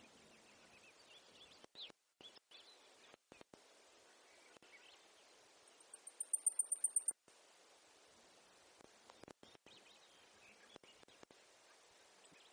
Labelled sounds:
Blackpoll Warbler (Setophaga striata)
- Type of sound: song